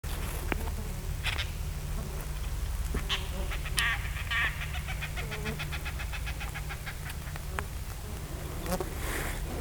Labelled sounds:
Oriental Dollarbird (Eurystomus orientalis)
- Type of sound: flight call, song
- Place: Gornyy Khutor, Chernigovskiy rayon, Primorskiy kray, Russian Federation
- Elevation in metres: 180
- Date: 2015-05-20 10:00